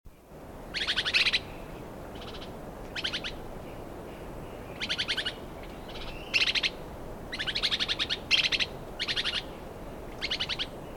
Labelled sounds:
Western Fire-eye (Pyriglena maura)
- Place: PNN Cueva de los Guácharos, Colombia
- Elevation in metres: 1810
- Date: 2001-01-11